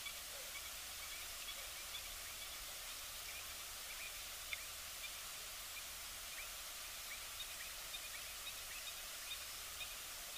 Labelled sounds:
Pied Avocet (Recurvirostra avosetta)